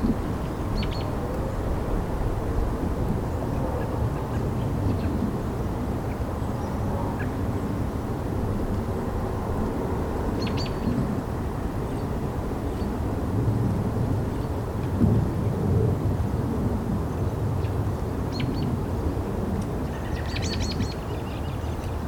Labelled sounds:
American Robin (Turdus migratorius)
- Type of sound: call